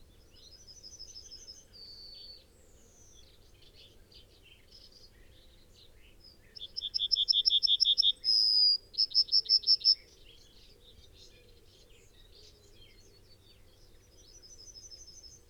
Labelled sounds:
Yellowhammer (Emberiza citrinella)
- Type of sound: song